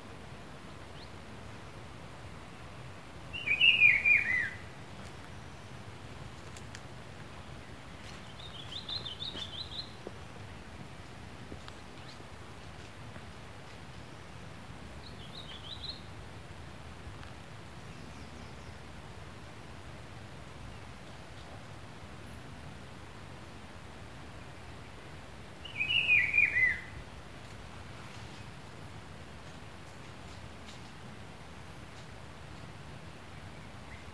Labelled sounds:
Black-billed Peppershrike (Cyclarhis nigrirostris)
- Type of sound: song